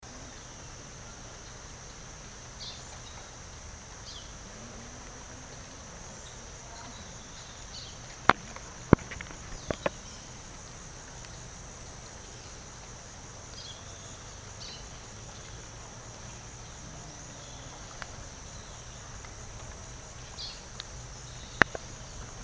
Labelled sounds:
Variable Seedeater (Sporophila corvina)
- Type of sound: call
- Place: Lancetilla Botanical Gardens (Tela), Honduras
- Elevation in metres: 30
- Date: 2016-02-05 06:30